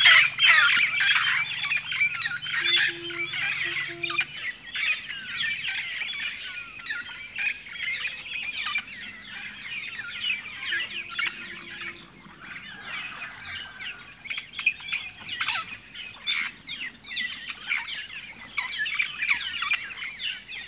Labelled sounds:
Red-lored Amazon (Amazona autumnalis)
- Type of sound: call